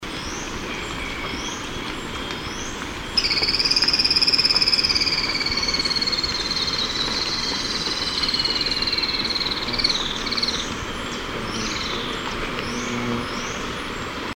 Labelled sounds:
Ash-colored Tapaculo (Myornis senilis)
- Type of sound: song
- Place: Napo: pass of Cord. de los Guacamayos, Ecuador
- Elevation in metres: 2300
- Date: 1991-09-25 06:30